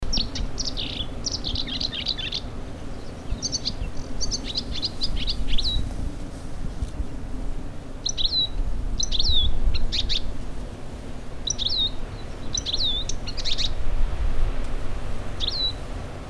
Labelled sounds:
Marsh Warbler (Acrocephalus palustris)
- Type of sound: song
- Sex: male
- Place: Great Britain (near Chapel Saint Leonards), Lincolnshire, England, United Kingdom
- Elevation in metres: 0
- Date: 2020-06-09 12:00
- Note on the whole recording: bird singing in coastal scrub